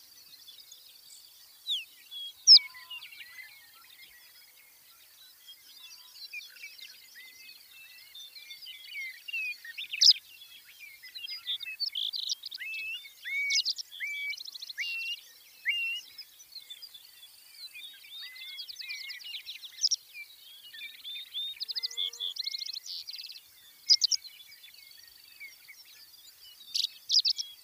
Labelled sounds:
Horned Lark (Eremophila alpestris)